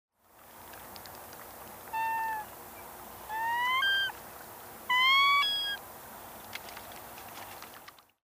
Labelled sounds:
American Herring Gull (Larus smithsonianus)
- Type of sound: call
- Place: Salton Sea rock wall, Calipatria, Imperial Co, California, United States
- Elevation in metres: -70
- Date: 2017-02-03 12:34
- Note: calls from an adult on the sea shore